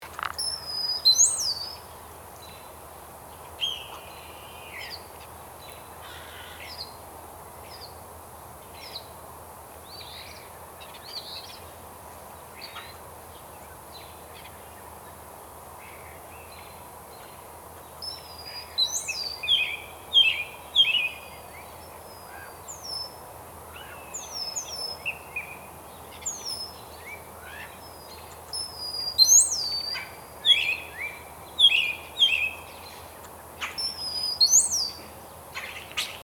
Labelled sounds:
Common Starling (Sturnus vulgaris)
- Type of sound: imitation, song
- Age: adult
- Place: DeWitt (near East Syracuse), Onondaga County, New York, United States
- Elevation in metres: 130
- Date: 2024-03-12 10:00
- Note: About 15m away in suburban yard. Imitating Eastern Meadowlark and American Robin